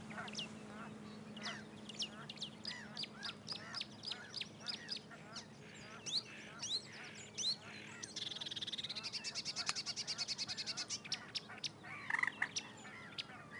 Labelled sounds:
Marsh Warbler (Acrocephalus palustris)
- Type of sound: song
- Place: Zoetermeer, Zoetermeer, Zuid-Holland, Netherlands
- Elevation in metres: -10
- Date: 2017-05-25 09:40
- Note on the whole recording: I cut out two small technical glitches of less then a second. I was about 5 meters away from the bird while it was singing and recorded it with my Iphone 4 with a small mic attached. The bird was in plain site singing in the top of a small reed bed next to a tree and along the shore of a pool. I stopped recording when a farmer with a tractor started coming closer and making too much noise